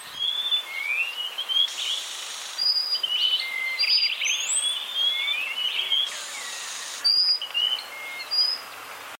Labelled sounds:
Dark-backed Weaver (Ploceus bicolor)
- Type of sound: song
- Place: Port Alfred (near Bathurst), Western District, Eastern Cape, South Africa
- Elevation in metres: 70
- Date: 2016-03-16 11:30
- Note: Birds seen and heard calling from thick bush near a river